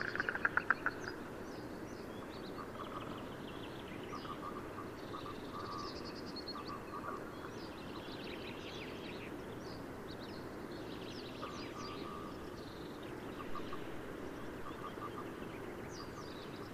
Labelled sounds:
Common Merganser (Mergus merganser)
- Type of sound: song